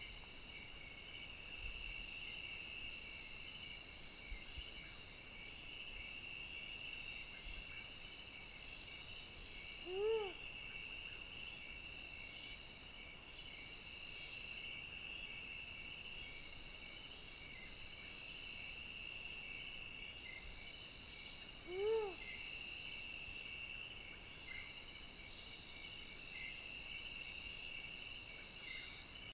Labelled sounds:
Striped Owl (Asio clamator)
- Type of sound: call